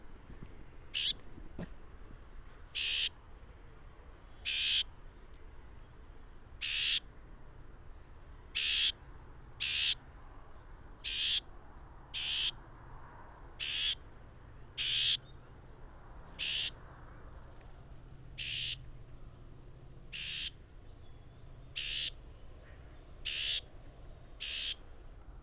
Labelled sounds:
Common Whitethroat (Curruca communis)
- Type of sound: call
- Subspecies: communis
- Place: Ryedale District, (near Helperthorpe), North Yorkshire, England, United Kingdom
- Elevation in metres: 80
- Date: 2020-07-21 07:43